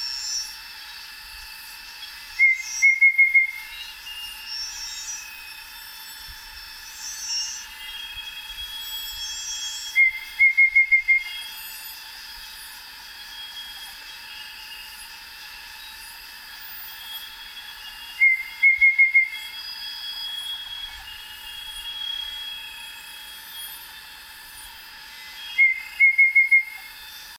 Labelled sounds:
Rufous-capped Babbler (Cyanoderma ruficeps)
- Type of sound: song